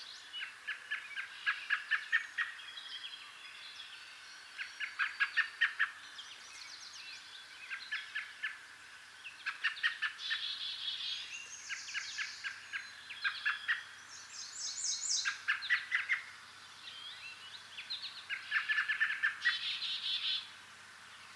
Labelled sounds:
American Robin (Turdus migratorius)